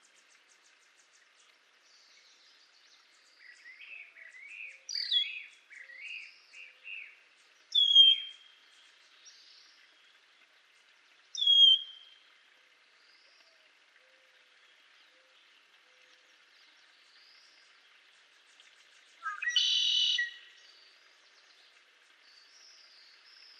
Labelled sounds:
Red-winged Blackbird (Agelaius phoeniceus)